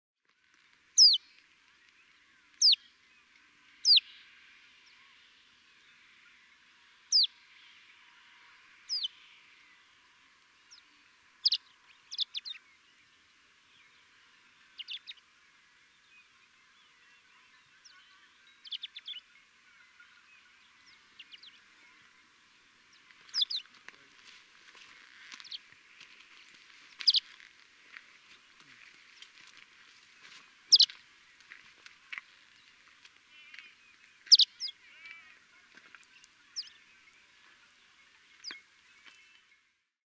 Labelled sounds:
Fischer's Sparrow-Lark (Eremopterix leucopareia)
- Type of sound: song
- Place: Eluanata dam, Monduli, Tanzania
- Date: 2019-11-09 07:00
- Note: Song and calls